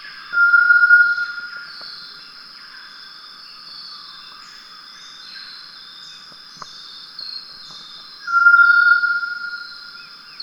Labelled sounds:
Solitary Tinamou (Tinamus solitarius)
- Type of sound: song